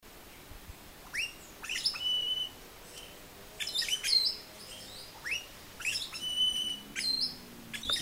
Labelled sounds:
Red-bellied Grackle (Hypopyrrhus pyrohypogaster)
- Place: Reserva La Romera, Sabaneta, Antioquia, Colombia
- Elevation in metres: 1950
- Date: 2011-10-11 11:00